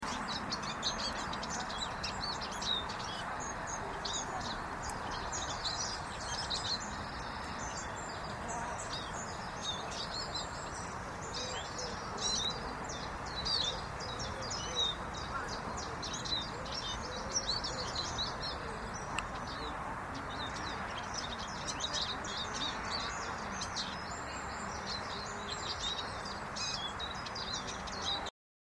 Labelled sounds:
Eurasian Siskin (Spinus spinus)
- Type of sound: song
- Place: Genneper Parken, Eindhoven, Noord-Brabant, Netherlands
- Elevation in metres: 20
- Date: 2020-03-15 10:05
- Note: Human voices